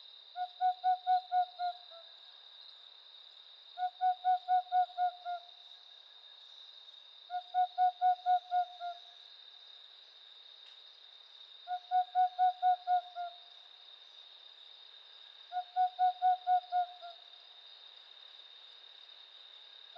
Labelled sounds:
Whiskered Screech Owl (Megascops trichopsis)
- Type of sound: song